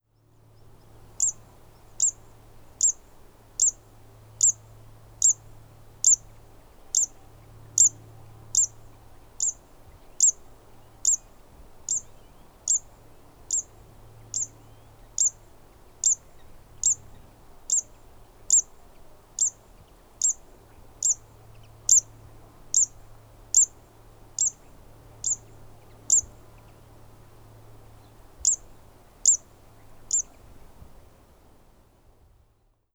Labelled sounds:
Zitting Cisticola (Cisticola juncidis)
- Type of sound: song
- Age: adult
- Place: León (near Banuncias), León, Castilla y León, Spain
- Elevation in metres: 800
- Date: 2024-03-23 15:45
- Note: Singing bird perched on a branch